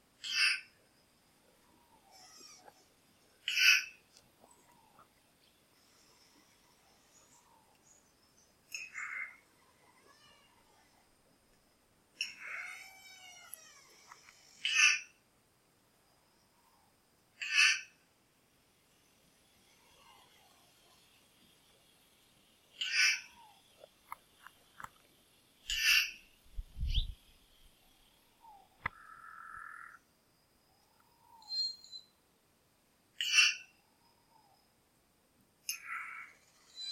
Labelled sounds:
Inca Jay (Cyanocorax yncas)